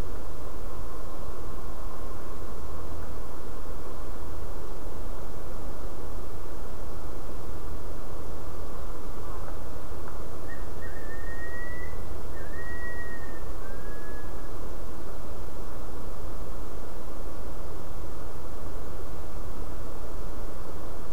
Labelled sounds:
Western Striolated Puffbird (Nystalus obamai)
- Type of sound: song